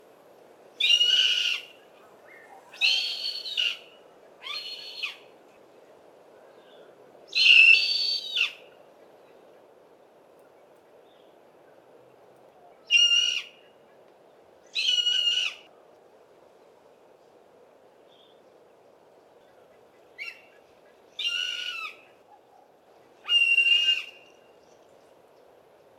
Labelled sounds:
Long-crested Eagle (Lophaetus occipitalis)
- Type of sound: call
- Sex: male
- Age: adult
- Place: Makana Local Municipality (near Makhanda), Western District, Eastern Cape, South Africa
- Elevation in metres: 420
- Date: 2022-05-28 07:30
- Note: Eagle seen calling frantically from the top of a tree in the early morning in winter. Its mate was nearby in another tree but never called back